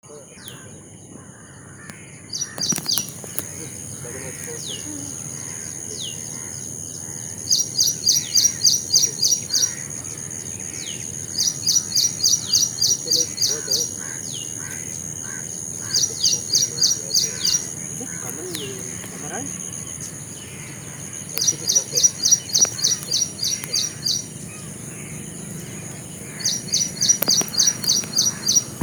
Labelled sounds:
Ashy Prinia (Prinia socialis)
- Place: Bhandup Pumping Stn., Mumbai Suburban, Maharashtra, India
- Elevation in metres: 0
- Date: 2020-09-29 09:00